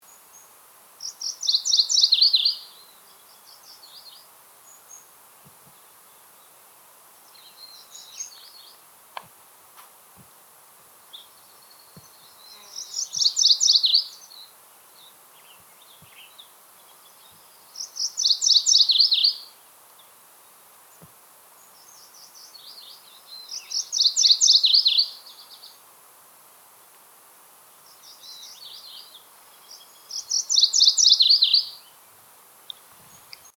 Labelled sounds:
MacGillivray's Warbler (Geothlypis tolmiei)
- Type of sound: song
- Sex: male
- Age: adult
- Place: Sierra Nevada (near Markleeville), Alpine County, California, United States
- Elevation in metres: 2100
- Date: 2021-06-28 09:00
- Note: About 20m away in understory Jeffrey pine forest with dense shrub understory